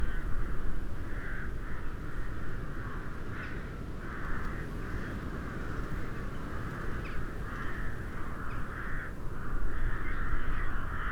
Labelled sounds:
Rook (Corvus frugilegus)
- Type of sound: call, flight call
- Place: Ryedale District (near West Lutton), North Yorkshire, England, United Kingdom
- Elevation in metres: 90
- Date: 2018-02-11 08:58